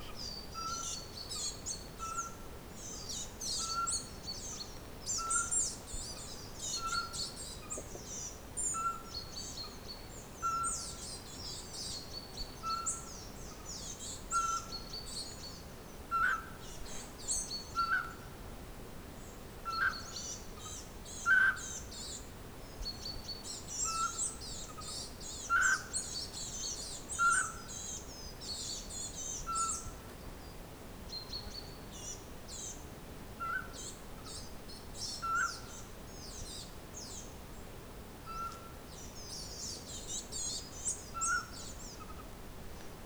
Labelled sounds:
Eurasian Pygmy Owl (Glaucidium passerinum)
- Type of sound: song
- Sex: male
- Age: adult
- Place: Partizánska Ľupča, Liptovský Mikuláš District, Žilina Region, Slovakia
- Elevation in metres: 1100
- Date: 2013-07-31 06:45
- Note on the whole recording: Not modified. No exact coordinates. Montane spruce forest near Magurka. Same bird as on soundscape XC864184